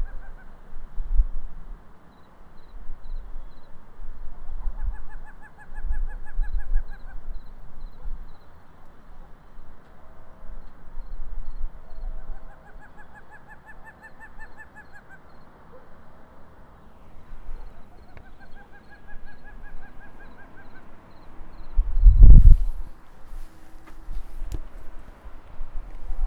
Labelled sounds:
Koepcke's Screech Owl (Megascops koepckeae)
- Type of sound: song